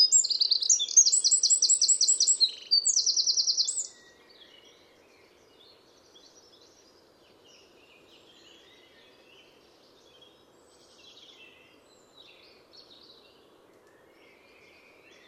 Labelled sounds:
Eurasian Wren (Troglodytes troglodytes)
- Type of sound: song